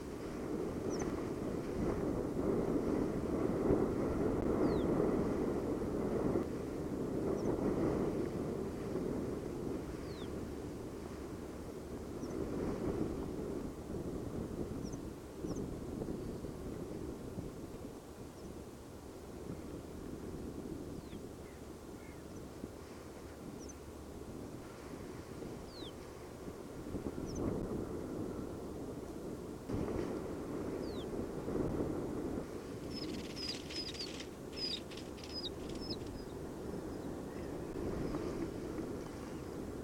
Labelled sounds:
Horned Lark (Eremophila alpestris)
- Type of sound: call, flight call
- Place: Bricqueville-sur-Mer, Manche, Normandie, France
- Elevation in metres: 10
- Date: 2022-02-08 18:00